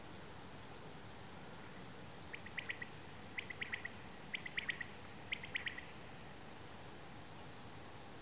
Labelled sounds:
Common Quail (Coturnix coturnix)
- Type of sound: aberrant, nocturnal flight call
- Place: Hachmühlen, Niedersachsen, Germany
- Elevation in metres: 110
- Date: 2021-06-26 02:11
- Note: 5-syllabled